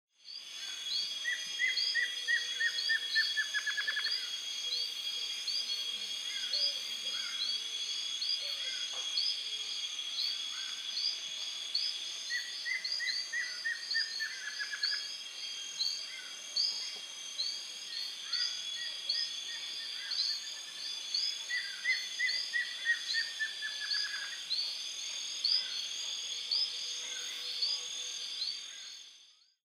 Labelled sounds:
Plain Antvireo (Dysithamnus mentalis)
- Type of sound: song
- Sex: male
- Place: Intervales State Park. Residential area, Brazil
- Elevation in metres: 850
- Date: 2013-12-26 19:30